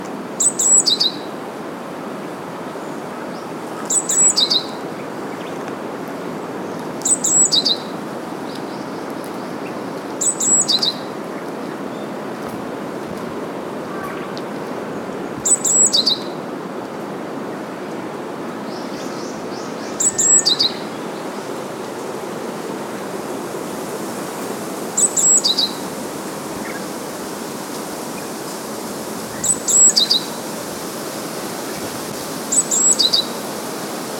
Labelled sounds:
Japanese Tit (Parus minor)
- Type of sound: call
- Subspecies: okinawae
- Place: Kunigami-son, Kunigami-gun, Okinawa-ken, Japan
- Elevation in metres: 10
- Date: 2018-03-07 08:00